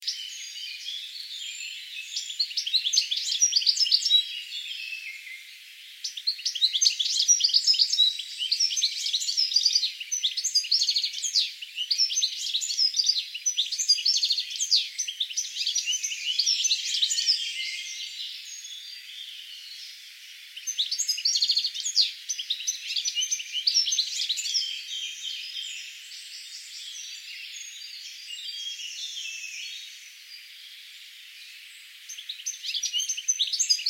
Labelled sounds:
European Goldfinch (Carduelis carduelis)
- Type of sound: song
- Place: Cudrefin, Broye-Vully, Vaud, Switzerland
- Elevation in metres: 440
- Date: 2014-06-26 10:00